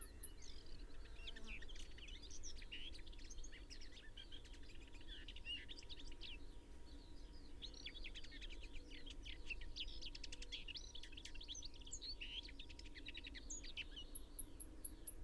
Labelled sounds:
Lesser Whitethroat (Curruca curruca)